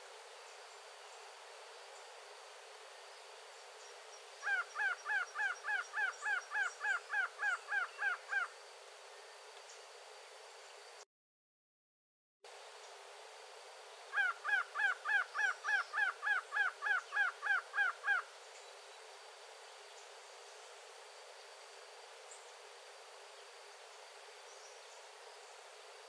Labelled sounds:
Variable Antshrike (Thamnophilus caerulescens)
- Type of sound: song